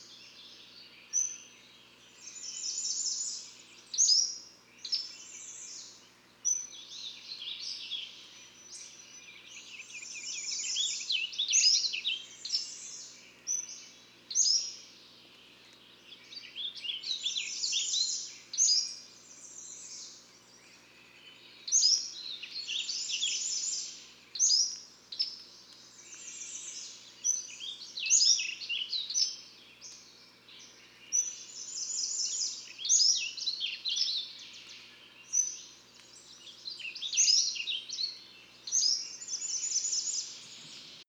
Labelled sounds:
Pacific-slope Flycatcher (Empidonax difficilis)
- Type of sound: song